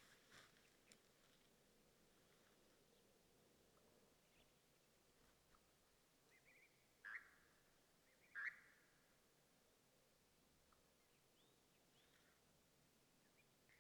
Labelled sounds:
European Nightjar (Caprimulgus europaeus)